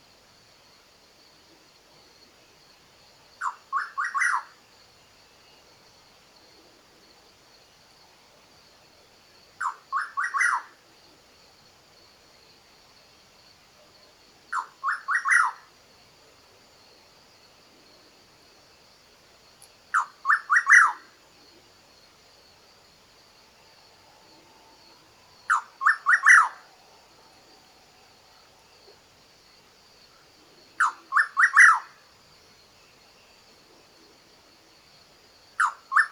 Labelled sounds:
Rufous Nightjar (Antrostomus rufus)
- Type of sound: song
- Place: Sítio Flor e Osória, Santo Amor, Morro Redondo, Rio Grande do Sul, Brazil
- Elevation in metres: 90
- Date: 2018-09-22 09:12